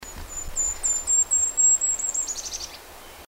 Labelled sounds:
Golden-crowned Kinglet (Regulus satrapa)
- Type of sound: song
- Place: Carver's Gap Parking area, Roan Mountain State Park, North Carolina, United States
- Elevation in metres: 1700
- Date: 2013-05-27 08:30
- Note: Singing from Fraser Fir